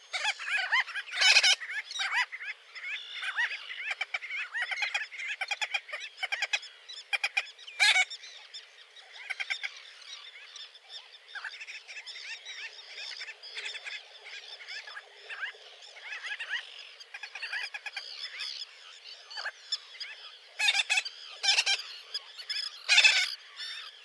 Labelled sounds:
Gull-billed Tern (Gelochelidon nilotica)